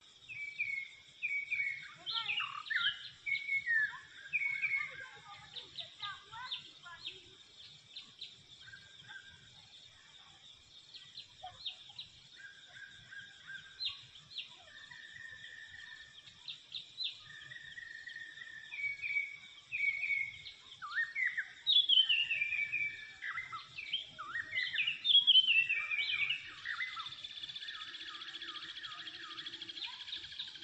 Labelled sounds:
Spotted Palm Thrush (Cichladusa guttata)
- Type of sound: imitation, song
- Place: Mandegee farm, oloitoktok, Kenya
- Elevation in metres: 1500
- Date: 2020-09-20 18:42